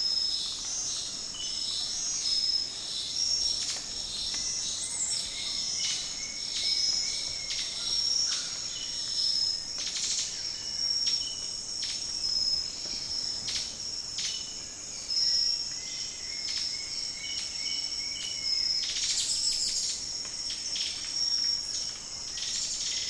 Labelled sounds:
Fiery Topaz (Topaza pyra)